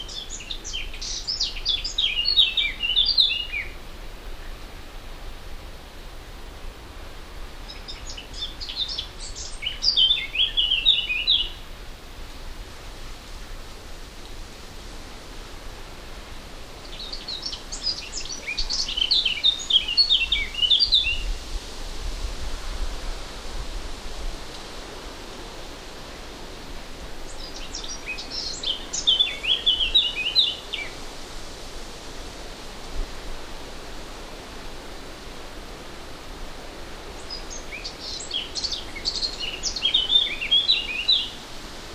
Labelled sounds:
Eurasian Blackcap (Sylvia atricapilla)
- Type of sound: song
- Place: Biscarrosse, Landes, Aquitaine, France
- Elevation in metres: 20
- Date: 2015-05-20 11:30
- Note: Song coming from low trees in marshy area, at the edge of an extensive reedeb and along a canal between two lakes. Impossible to see the bird. In background, the noise of the running water at a lock gate